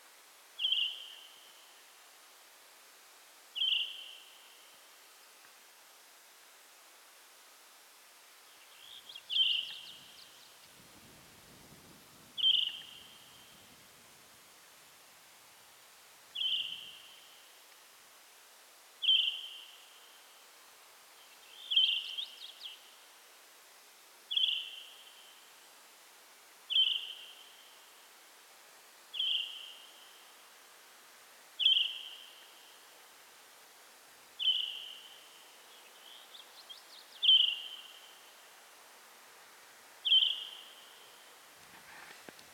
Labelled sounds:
Blackstart (Oenanthe melanura)
- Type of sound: song
- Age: adult
- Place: Dahab, South Sinai Governorate, Wadi Qnai, Egypt
- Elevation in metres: 90
- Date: 1024-03-04 09:03